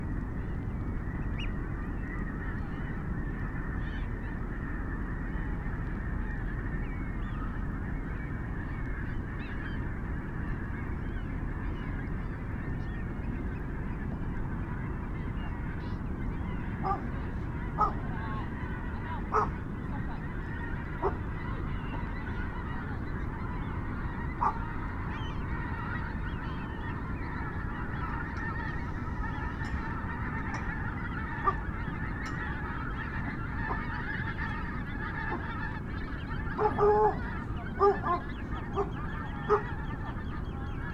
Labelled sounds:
Pink-footed Goose (Anser brachyrhynchus)
- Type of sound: call, flight call
- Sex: female, male
- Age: adult
- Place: Budle Farm Campsite, Northumberland, England, United Kingdom
- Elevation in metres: 0
- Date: 2023-11-05 16:30
- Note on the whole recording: Pink-footed geese call soundscape ... unattended time edited extended recording ... background noise ... lots ... can't identify the dog species